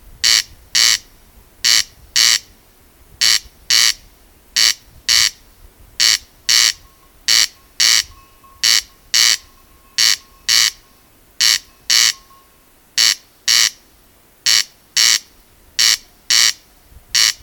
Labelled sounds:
Corn Crake (Crex crex)
- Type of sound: song